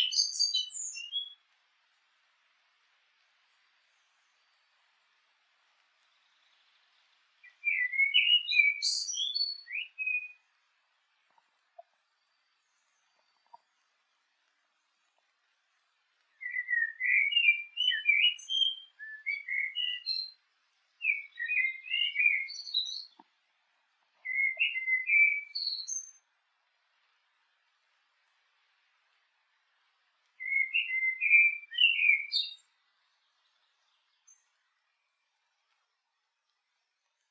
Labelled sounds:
Common Blackbird (Turdus merula)
- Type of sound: song